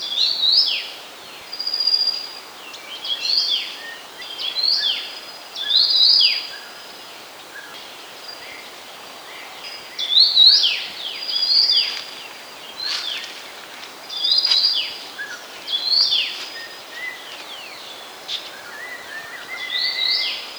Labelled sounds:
Taiwan Yuhina (Yuhina brunneiceps)
- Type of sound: song